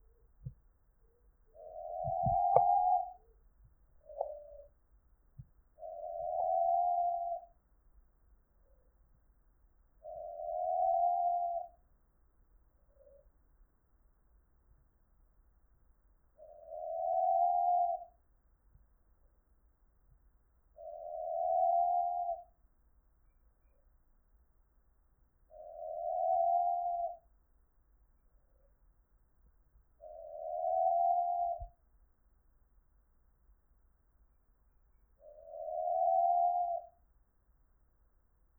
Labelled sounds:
Flores Sea Cuckoo-Dove (Macropygia macassariensis)
- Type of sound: song
- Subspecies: macassariensis
- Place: Selayar Island, Kabupaten Selayar, Sulawesi Selatan, Indonesia
- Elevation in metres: 220
- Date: 2020-01-23 08:00